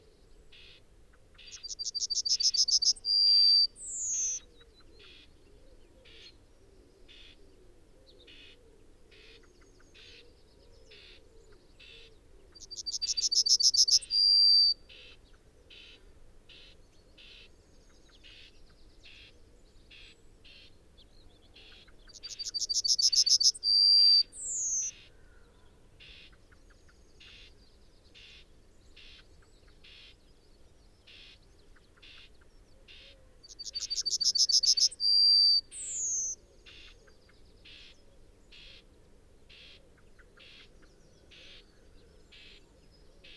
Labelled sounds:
Yellowhammer (Emberiza citrinella)
- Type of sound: song